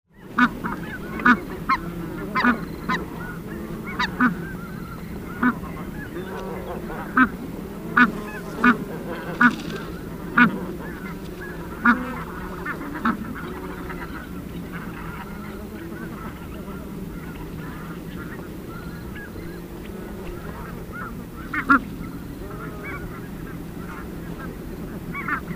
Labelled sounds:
Ross's Goose (Anser rossii)
- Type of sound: call
- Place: Vendel Road, Salton Sea NWR, Brawley, Imperial County, California, United States
- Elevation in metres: -70
- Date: 2018-01-29 13:57
- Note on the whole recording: fifty close, feeding in a field, the moaning is a Ross' Goose call along with the other calls, Both Ross' and Snow Geese in the very distance